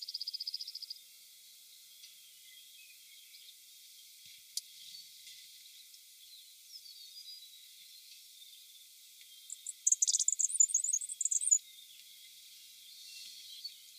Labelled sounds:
Grasshopper Sparrow (Ammodramus savannarum)
- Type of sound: Song